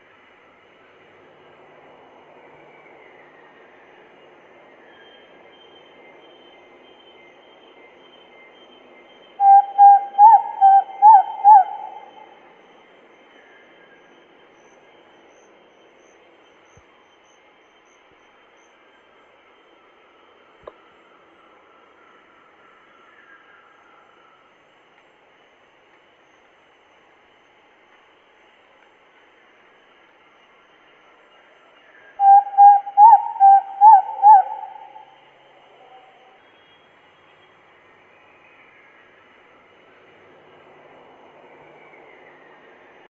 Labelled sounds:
Spotted Antpitta (Hylopezus macularius)
- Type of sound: song